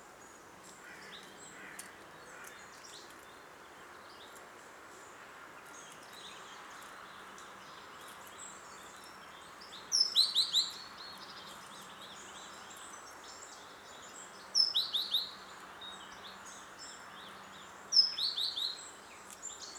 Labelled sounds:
Great Tit (Parus major)
- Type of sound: call